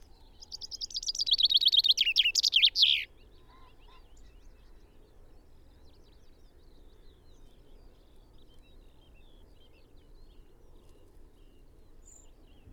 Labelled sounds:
Common Chaffinch (Fringilla coelebs)